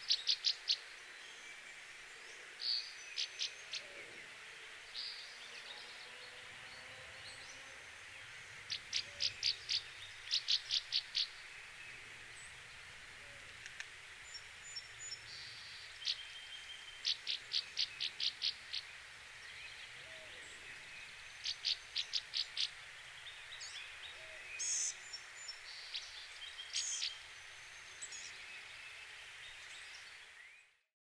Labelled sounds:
Northern Rough-winged Swallow (Stelgidopteryx serripennis)
- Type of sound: call